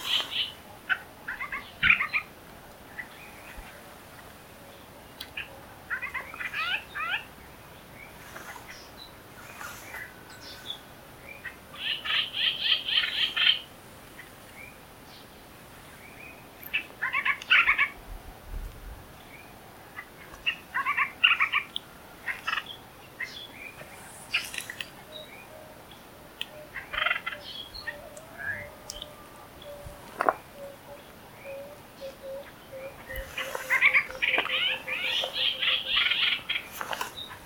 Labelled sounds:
Grey-olive Greenbul (Phyllastrephus cerviniventris)
- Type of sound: call
- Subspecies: schoutedeni
- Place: Iringa River Valley Lodge, Kilolo, Iringa Region, Tanzania
- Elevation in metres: 1300
- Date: 2015-09-17 07:00